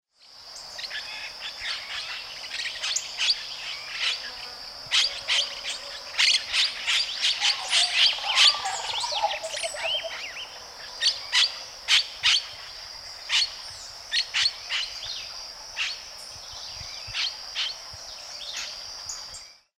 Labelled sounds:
Blue-headed Parrot (Pionus menstruus)
- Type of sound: flight call
- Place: Casa Maria, Carabobo, Venezuela
- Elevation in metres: 800
- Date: 2007-07-28